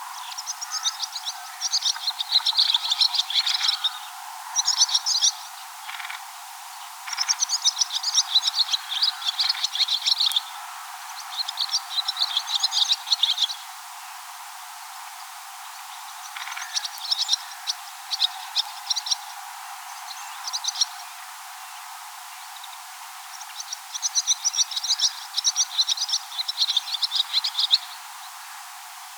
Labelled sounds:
Barn Swallow (Hirundo rustica)